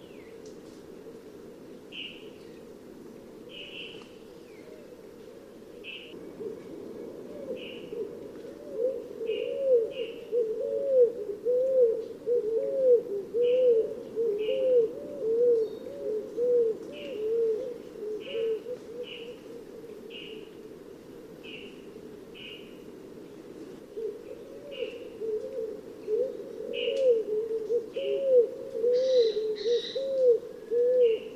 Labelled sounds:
Red-bellied Fruit Dove (Ptilinopus greyi)
- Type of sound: song